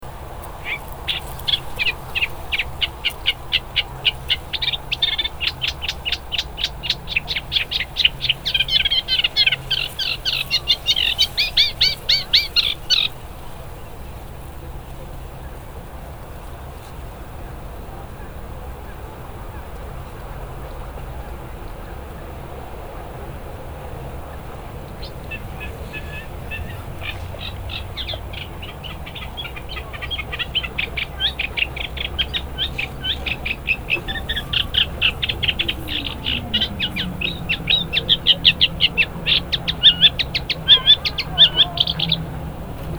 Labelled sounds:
Eurasian Reed Warbler (Acrocephalus scirpaceus)
- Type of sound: song
- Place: Vogelplas Starrevaart, Leidschendam, ZH, Netherlands
- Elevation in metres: 0
- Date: 2010-06-05 16:30